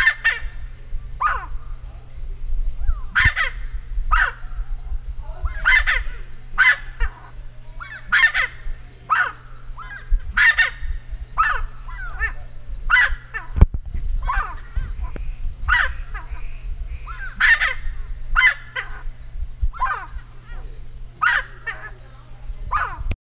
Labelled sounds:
Giant Wood Rail (Aramides ypecaha)
- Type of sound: call